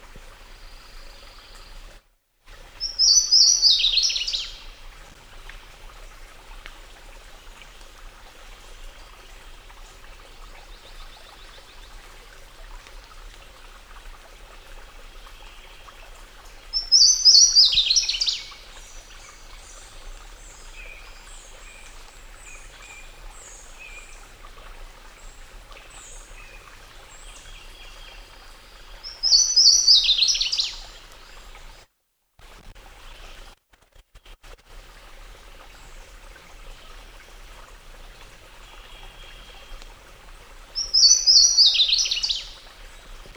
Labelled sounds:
Louisiana Waterthrush (Parkesia motacilla)
- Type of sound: song
- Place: Chewacla State Park, Alabama, United States
- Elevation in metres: 180
- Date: 2015-04-18 09:00